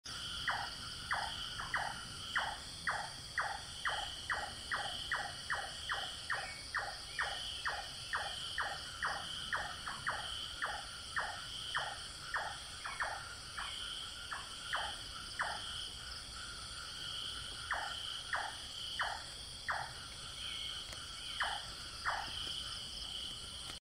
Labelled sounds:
Large-tailed Nightjar (Caprimulgus macrurus)
- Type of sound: call
- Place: Sekinchan, Selangor, Malaysia
- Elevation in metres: 10
- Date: 2021-03-13 06:30